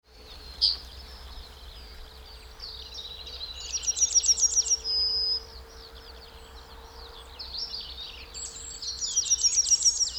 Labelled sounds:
Yellowhammer (Emberiza citrinella)
- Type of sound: call, song
- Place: Gmina Jednorożec (near Jednorożec), przasnyski, mazowieckie, Poland
- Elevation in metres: 110
- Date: 2018-04-09 08:00